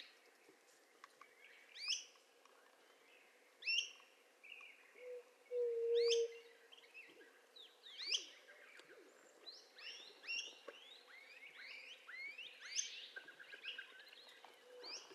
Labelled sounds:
White-tipped Dove (Leptotila verreauxi)
- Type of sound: song